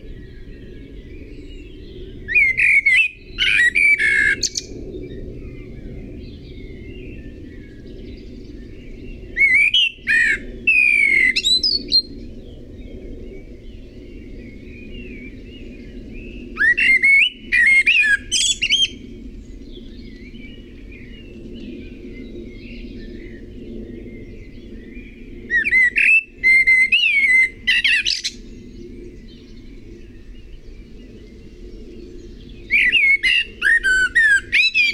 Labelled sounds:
Common Blackbird (Turdus merula)
- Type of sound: song